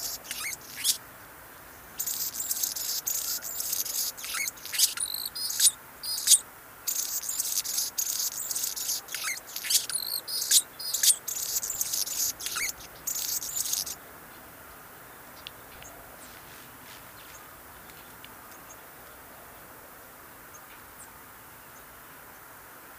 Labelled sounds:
Anna's Hummingbird (Calypte anna)
- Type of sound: song